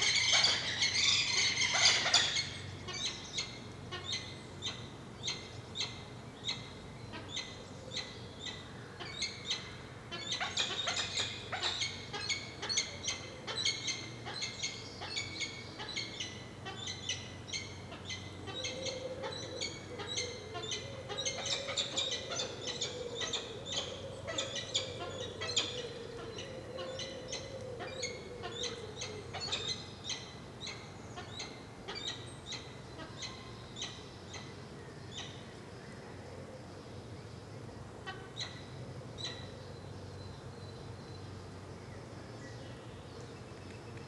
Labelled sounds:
Peregrine Falcon (Falco peregrinus)
- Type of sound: call